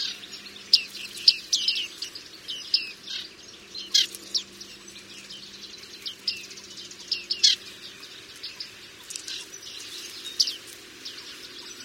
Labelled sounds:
Bearded Reedling (Panurus biarmicus)